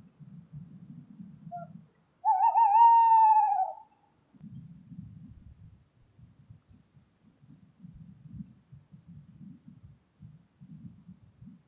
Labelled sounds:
Tawny Owl (Strix aluco)